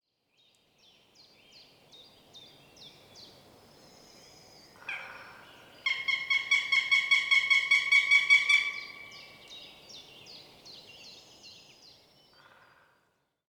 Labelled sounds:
Northern Goshawk (Accipiter gentilis)
- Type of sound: call
- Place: Gmina Wyry (near Wyry), Powiat mikołowski, Śląskie, Poland
- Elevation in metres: 260
- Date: 2021-04-10 07:50
- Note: Pine forest, MKE 600